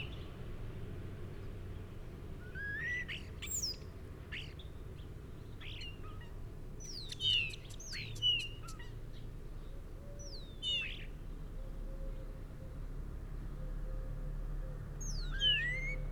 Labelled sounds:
Common Starling (Sturnus vulgaris)
- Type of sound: call, flight call, song
- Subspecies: vulgaris
- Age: adult
- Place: Ryedale District (near Helperthorpe), North Yorkshire, England, United Kingdom
- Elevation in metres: 80
- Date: 2021-01-10 09:55